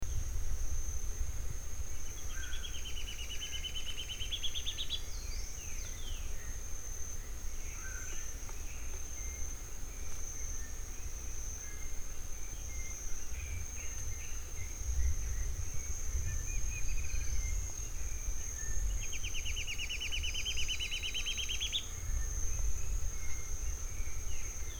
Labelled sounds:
Rufous Gnateater (Conopophaga lineata)
- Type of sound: song
- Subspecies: vulgaris
- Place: Forestal Belga (Cruce Caballero), San Pedro, Misiones, Argentina
- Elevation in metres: 420
- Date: 2019-10-17 10:00
- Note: BLL532-11 "AVES ARGENTINAS/AOP Inventario Fauna"